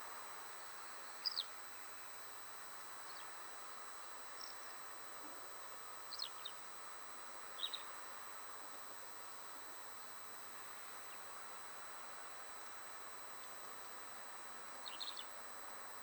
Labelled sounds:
Eurasian Skylark (Alauda arvensis)
- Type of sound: call
- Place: Hov, Uppsala, Uppsala län, Sweden
- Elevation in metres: 30
- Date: 2019-10-12 13:30